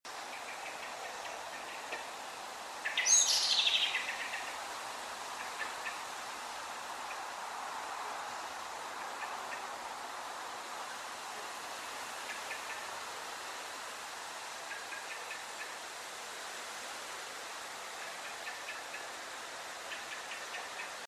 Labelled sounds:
Common Blackbird (Turdus merula)
- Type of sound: alarm call, call, flight call
- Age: juvenile
- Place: Colina do Sagrado Coração de Jesus, São Vicente (near Braga), Braga, Braga, Portugal
- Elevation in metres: 240
- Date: 2020-05-10 18:15
- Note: Wind sound